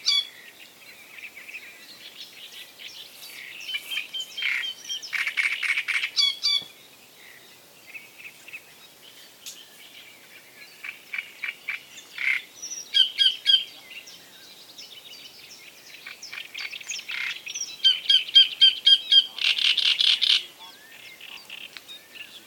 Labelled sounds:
Great Reed Warbler (Acrocephalus arundinaceus)
- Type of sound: song